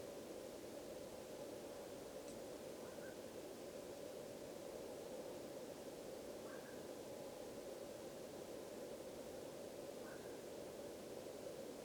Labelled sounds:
Black-crowned Night Heron (Nycticorax nycticorax)
- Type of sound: nocturnal flight call